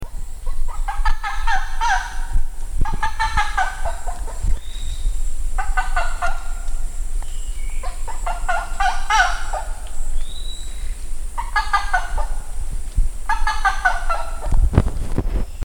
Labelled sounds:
Red-throated Caracara (Ibycter americanus)
- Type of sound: call
- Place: Yuturi Lodge, Orellana, Ecuador
- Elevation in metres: 200
- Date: 2003-12-03 14:00